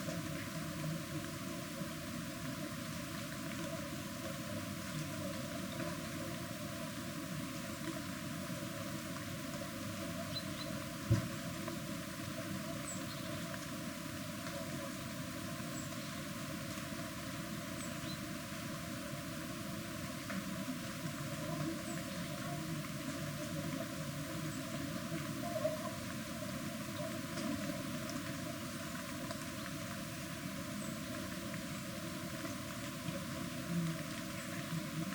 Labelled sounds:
Common Blackbird (Turdus merula)